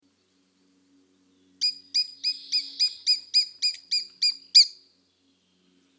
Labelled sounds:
Lesser Spotted Woodpecker (Dryobates minor)
- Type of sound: song
- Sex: male
- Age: adult
- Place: Stange, Innlandet, Norway
- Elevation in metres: 150
- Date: 2021-05-19 13:26